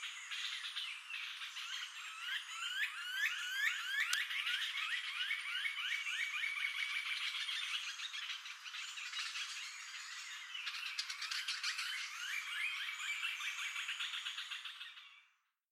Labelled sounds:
Northern Barred Woodcreeper (Dendrocolaptes sanctithomae)
- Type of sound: song